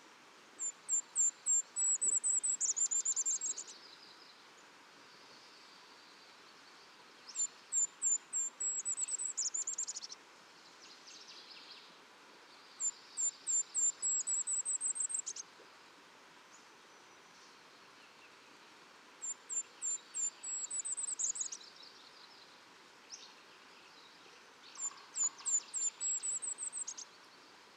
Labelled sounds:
Golden-crowned Kinglet (Regulus satrapa)
- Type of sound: song